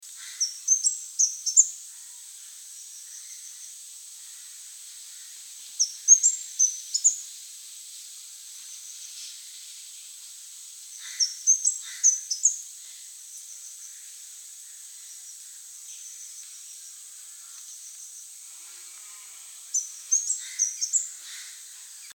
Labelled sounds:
Pemba Sunbird (Cinnyris pembae)
- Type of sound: song
- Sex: male
- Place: Wete, North Pemba Region, Tanzania
- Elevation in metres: 10
- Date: 2017-10-21 06:00